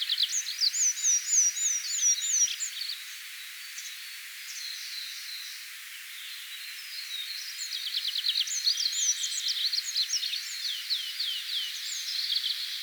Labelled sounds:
Olive-backed Pipit (Anthus hodgsoni)
- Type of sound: song